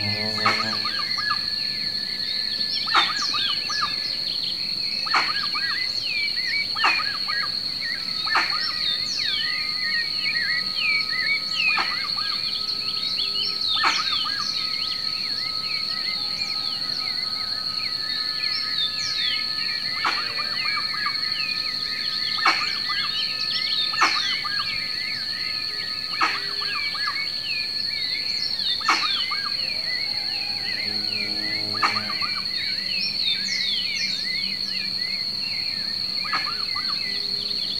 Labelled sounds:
Yungas Guan (Penelope bridgesi)
- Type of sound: call